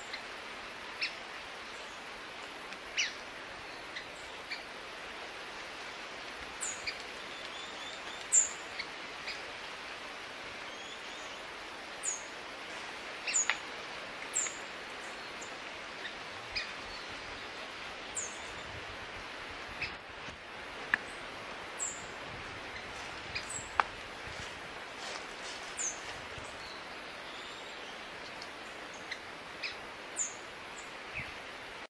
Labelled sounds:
Black-capped Piprites (Piprites pileata)
- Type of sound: call